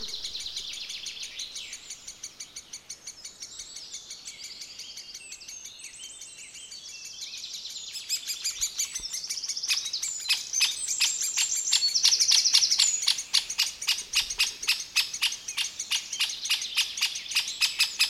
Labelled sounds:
Great Spotted Woodpecker (Dendrocopos major)
- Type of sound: begging call
- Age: juvenile
- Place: Gmina Purda, Olsztynski, warmińsko-mazurskie, Poland
- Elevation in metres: 160
- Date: 2019-06-02 07:00
- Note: Juvenile in hole in aspen - feeding